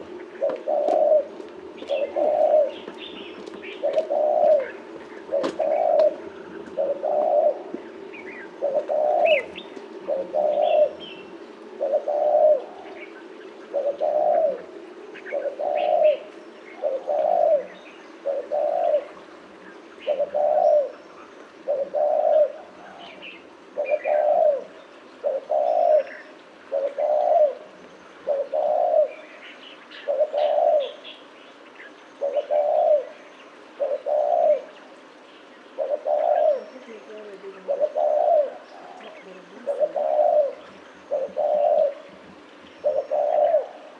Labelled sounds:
Spotted Dove (Spilopelia chinensis)
- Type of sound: song